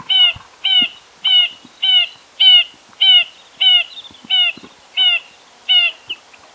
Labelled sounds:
Acacia Pied Barbet (Tricholaema leucomelas)
- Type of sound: call
- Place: Klerksdorp, Southern DC, North West, South Africa
- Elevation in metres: 1300
- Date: 2019-02-06 16:30